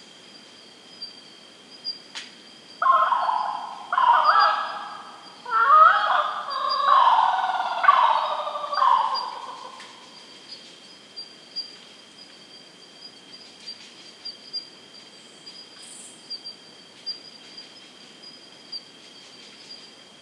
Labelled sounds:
Orange-footed Scrubfowl (Megapodius reinwardt)
- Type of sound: song